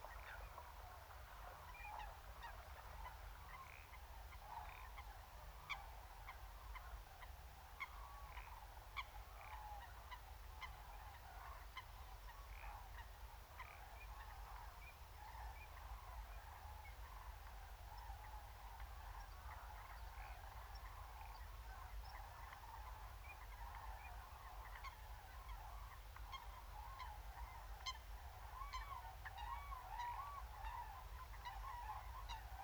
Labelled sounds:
Common Crane (Grus grus)
- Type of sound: flight call